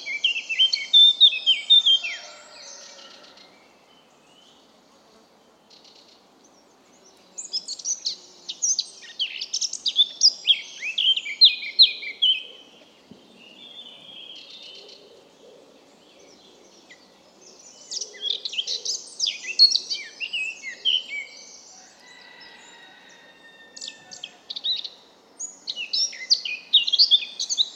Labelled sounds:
Eurasian Blackcap (Sylvia atricapilla)
- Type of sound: song